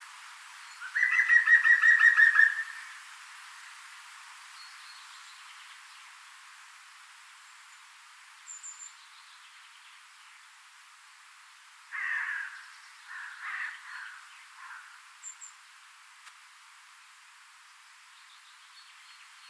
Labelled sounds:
European Green Woodpecker (Picus viridis)
- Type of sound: song
- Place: Neuburg-Schrobenhausen (near Neuburg), Oberbayern, Bayern, Germany
- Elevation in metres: 380
- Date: 2015-03-23 09:30
- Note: at rim of mixed forest in an 'snag-tree area'-- sound was trapped! ..."Vielen Dank an Maximilian R.!! -der meinen recorder Vorort Brachte"